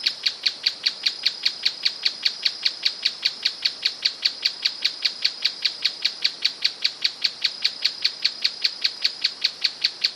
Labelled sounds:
Mouse-colored Tapaculo (Scytalopus speluncae)
- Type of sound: song